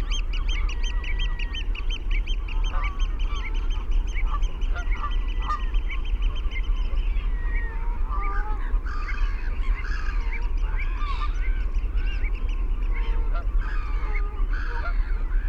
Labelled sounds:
Canada Goose (Branta canadensis)
- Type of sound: call